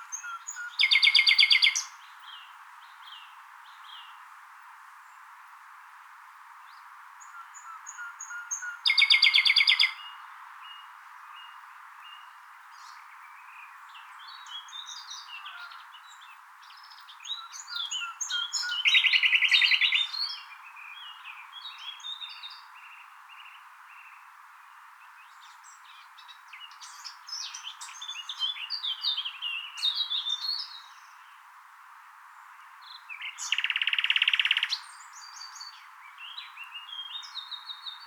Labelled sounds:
Common Nightingale (Luscinia megarhynchos)
- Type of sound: song